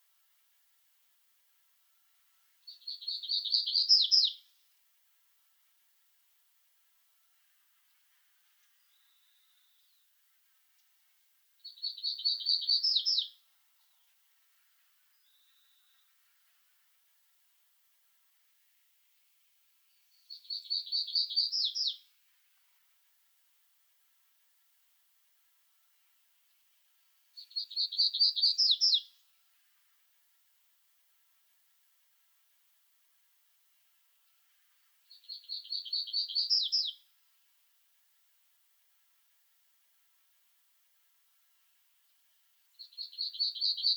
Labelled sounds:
Black-throated Grey Warbler (Setophaga nigrescens)
- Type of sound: song